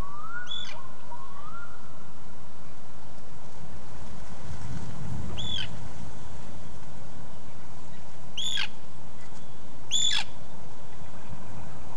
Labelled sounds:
Black-throated Loon (Gavia arctica)